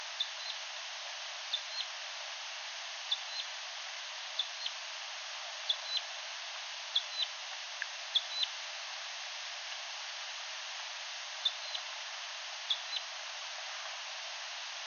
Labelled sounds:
Rusty-backed Antwren (Formicivora rufa)
- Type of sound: call
- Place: nascente ribeirão Monte Santo, Rio Sono, Tocantins, Brazil
- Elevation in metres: 300
- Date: 2016-08-28 18:00